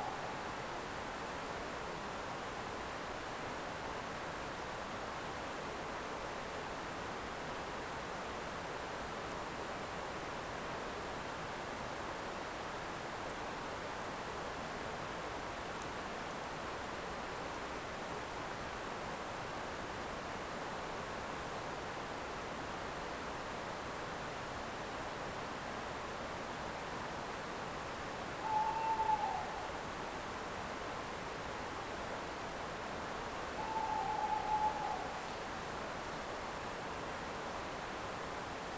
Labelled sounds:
Tawny Owl (Strix aluco)
- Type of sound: song